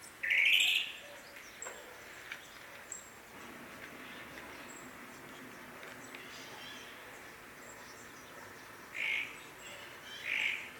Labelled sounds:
Chalk-browed Mockingbird (Mimus saturninus)
- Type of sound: call